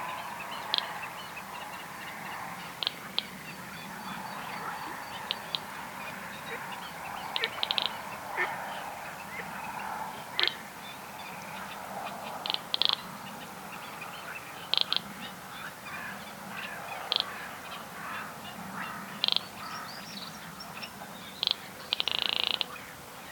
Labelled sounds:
Baillon's Crake (Zapornia pusilla)
- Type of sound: song